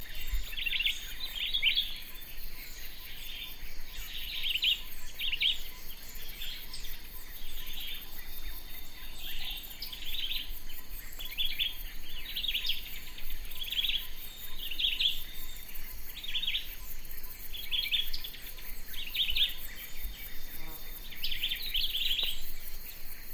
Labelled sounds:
Red-faced Woodland Warbler (Phylloscopus laetus)
- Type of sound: song
- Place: Kahuzi-Biega National Park, Mount Bugulumiza, Congo (Democratic Republic)
- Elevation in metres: 2380
- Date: 2012-04-23